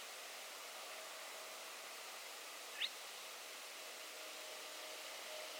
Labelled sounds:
Spotted Crake (Porzana porzana)
- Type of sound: nocturnal flight call
- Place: Groningen, Groningen, Groningen, Netherlands
- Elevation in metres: 0
- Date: 2022-05-13 02:30